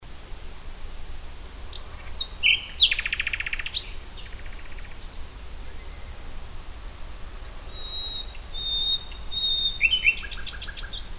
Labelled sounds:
Common Nightingale (Luscinia megarhynchos)
- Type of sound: song
- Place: Great Britain (near Dial Post), West Sussex, England, United Kingdom
- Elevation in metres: 20
- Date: 2018-05-03 01:00
- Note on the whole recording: Recorded by AURITA autonomous recorder at Knepp Castle Estate